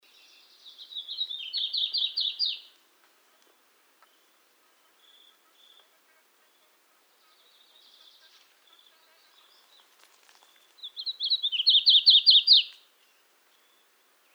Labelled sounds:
Painted Whitestart (Myioborus pictus)
- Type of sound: call, song
- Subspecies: pictus
- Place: Rucker Canyon, Chiricahua Mountains, United States
- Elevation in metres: 1800
- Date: 2016-05-29 07:48
- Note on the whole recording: singing while foraging about 5m up along a dry drainage line